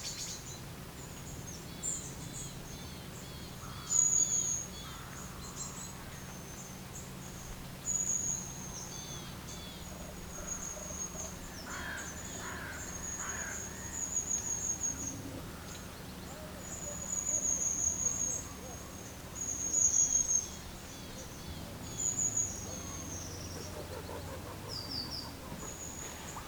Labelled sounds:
Long-tailed Tit (Aegithalos caudatus)
- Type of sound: call